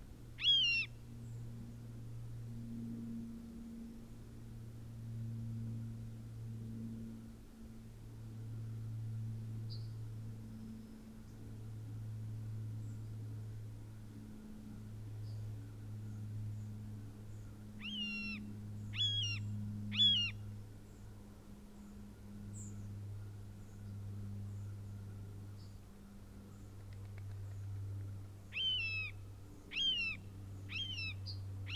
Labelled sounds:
Common Buzzard (Buteo buteo)
- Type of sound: call